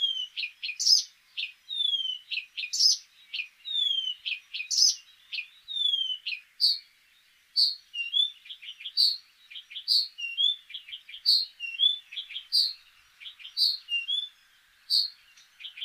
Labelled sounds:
Blyth's Reed Warbler (Acrocephalus dumetorum)
- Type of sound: song